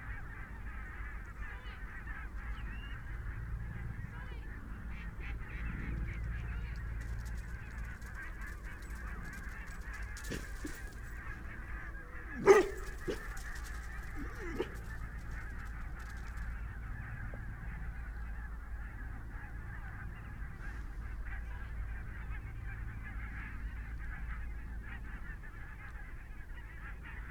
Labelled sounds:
Pink-footed Goose (Anser brachyrhynchus)